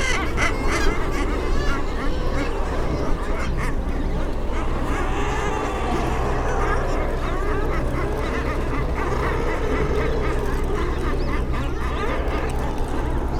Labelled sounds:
Common Murre (Uria aalge)